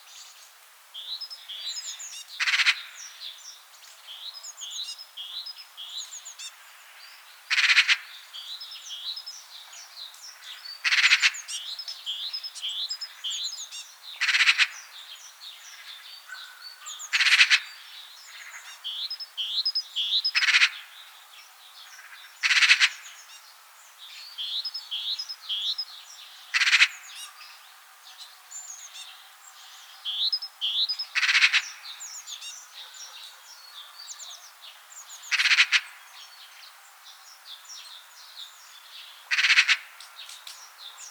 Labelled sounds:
Eurasian Magpie (Pica pica)